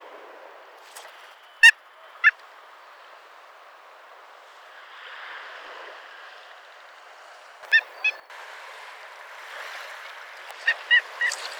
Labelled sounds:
Bar-tailed Godwit (Limosa lapponica)
- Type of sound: alarm call, flight call
- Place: Viareggio, Lucca, Tuscany, Italy
- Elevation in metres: 0
- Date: 2013-10-05 13:00
- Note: 2 birds feeding on a small beach of a touristic Harbour, they calls after being flushed